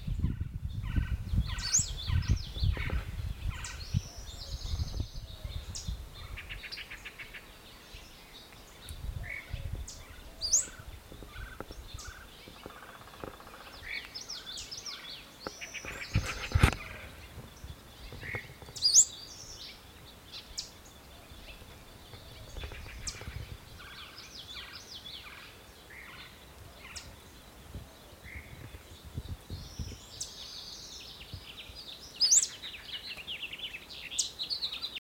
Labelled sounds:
Pacific-slope Flycatcher (Empidonax difficilis)
- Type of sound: call